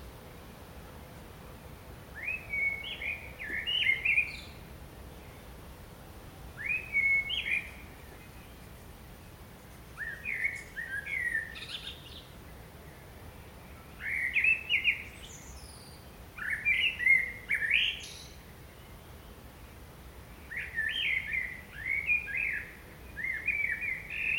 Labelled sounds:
Common Blackbird (Turdus merula)
- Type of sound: song